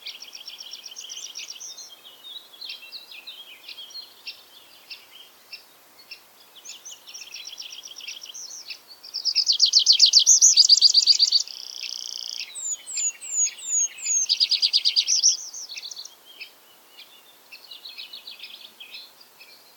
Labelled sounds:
Tree Pipit (Anthus trivialis)
- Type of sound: song